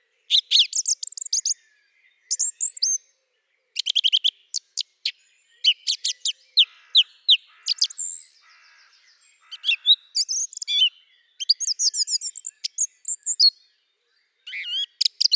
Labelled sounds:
Song Thrush (Turdus philomelos)
- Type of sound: song